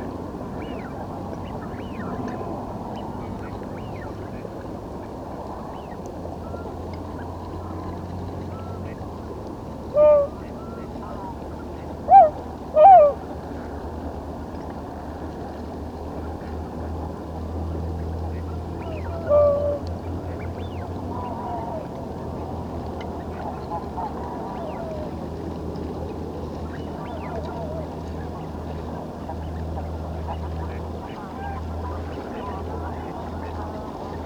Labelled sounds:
Tundra Swan (Cygnus columbianus)